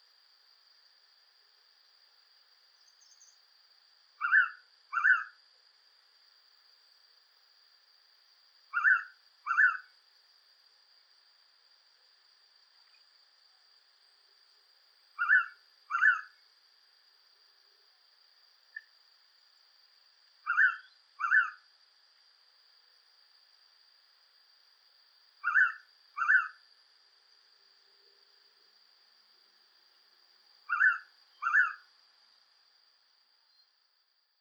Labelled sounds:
Blue-winged Pitta (Pitta moluccensis)
- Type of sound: song